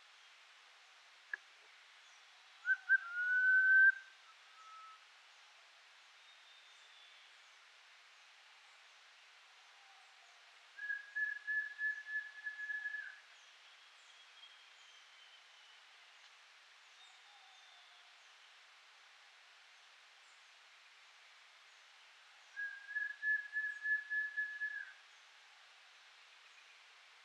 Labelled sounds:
Western Striolated Puffbird (Nystalus obamai)
- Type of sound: call